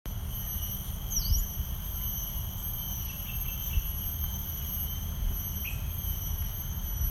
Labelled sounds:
Yellow-browed Warbler (Phylloscopus inornatus)
- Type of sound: call
- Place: Singapore Botanic Gardens, Singapore
- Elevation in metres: 20
- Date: 2022-04-10 11:30